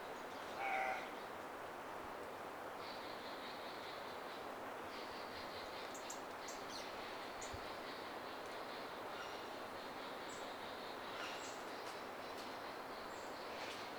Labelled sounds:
Andean Cock-of-the-rock (Rupicola peruvianus)
- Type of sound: song